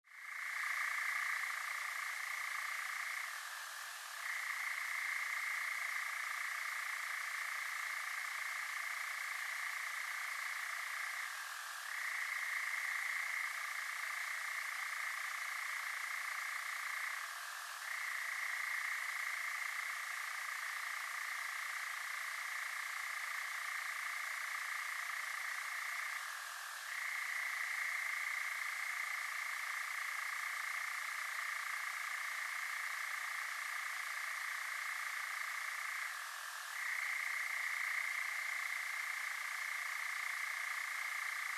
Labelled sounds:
European Nightjar (Caprimulgus europaeus)
- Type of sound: song
- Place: Murmastienes, Varakļāni Municipality, Latvia
- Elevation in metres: 110
- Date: 2017-06-24 02:20
- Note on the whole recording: Amplified. Distant recording from a webcam with insufficient sound equipment. Recorded from webcam Golden eagle (Klinšu ērglis) Teiču dabas rezervāts, Murmastiene, Varakļāni, Madona, Latvia